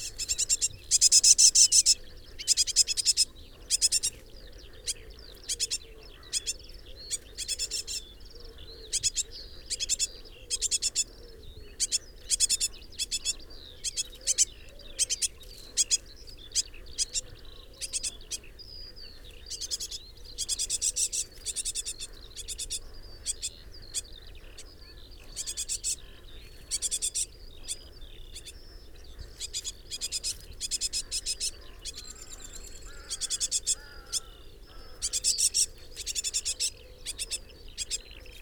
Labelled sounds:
Great Tit (Parus major)